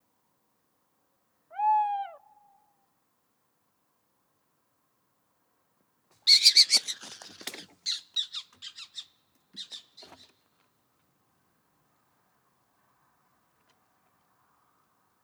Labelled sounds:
Little Owl (Athene noctua)
- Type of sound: alarm call
- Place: near Hessay, York, England, United Kingdom
- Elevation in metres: 20
- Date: 2023-02-27 03:00